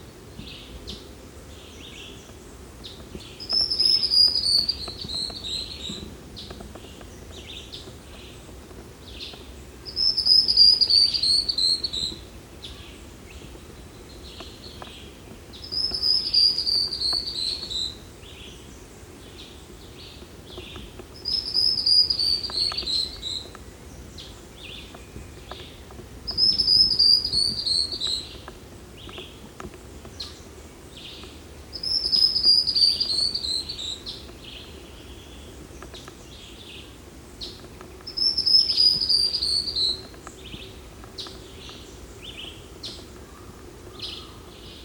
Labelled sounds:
Squamate Antbird (Myrmoderus squamosus)
- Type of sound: song